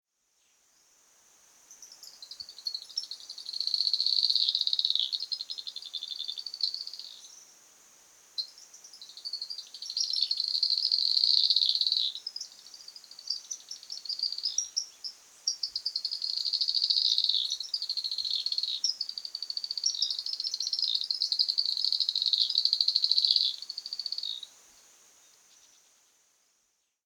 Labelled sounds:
Fork-tailed Flycatcher (Tyrannus savana)
- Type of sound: Song
- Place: Campo Belo do Sul - Santa Catarina State, Brazil
- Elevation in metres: 1017
- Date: 2012-02-02 19:12
- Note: Approximately three individuals perched in a tree top